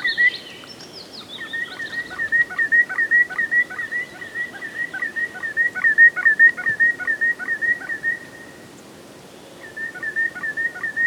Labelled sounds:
Common Greenshank (Tringa nebularia)
- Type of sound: song